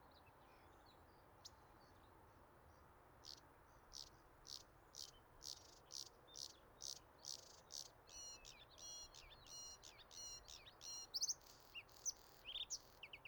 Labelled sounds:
Bluethroat (Luscinia svecica)
- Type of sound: song